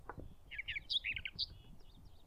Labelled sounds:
Barred Warbler (Curruca nisoria)
- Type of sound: song
- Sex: male
- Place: Gmina Gidle (near Zawada), częstochowski, Śląskie, Poland
- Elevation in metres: 220
- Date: 2021-05-09 09:00